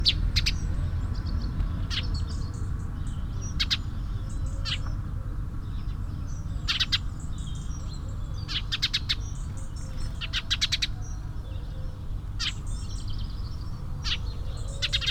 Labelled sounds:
Eurasian Tree Sparrow (Passer montanus)
- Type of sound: call
- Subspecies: montanus
- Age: adult
- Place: Ryedale District, (nearHelperthorpe) North Yorkshire, England, United Kingdom
- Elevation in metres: 80
- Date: 2022-01-22 07:39
- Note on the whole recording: Tree sparrow call ... xlr sass to Zoom H5 ... unattended time edited extended recording ... background noise